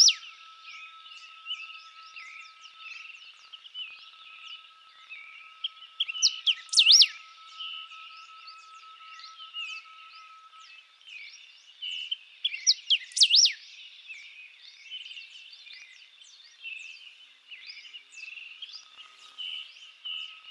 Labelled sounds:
Golden-billed Saltator (Saltator aurantiirostris)
- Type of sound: dawn song